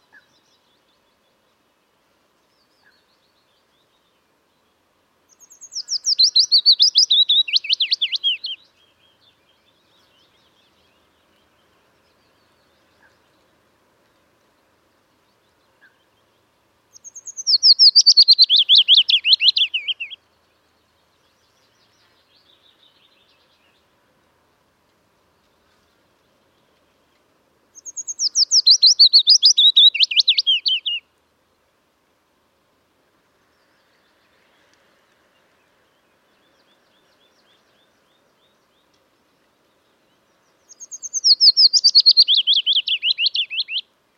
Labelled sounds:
Willow Warbler (Phylloscopus trochilus)
- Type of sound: song